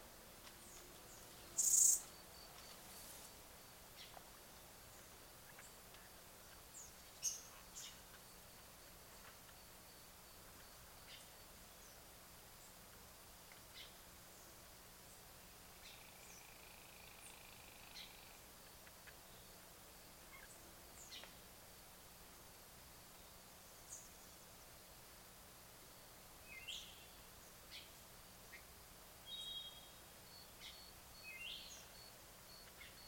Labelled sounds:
Flame-rumped Tanager (Ramphocelus flammigerus)
- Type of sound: song